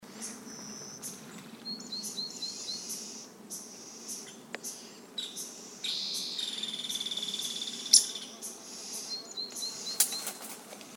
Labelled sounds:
Nuttall's Woodpecker (Dryobates nuttallii)
- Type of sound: call
- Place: Pinnacles National Park, San Benito County, California, United States
- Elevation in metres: 480
- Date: 2019-05-20 15:00
- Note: A pair of very agitated spotted towhees were going around me, probably they had a nest nearby or they were just bothered by me being there as I was photographing a blue butterfly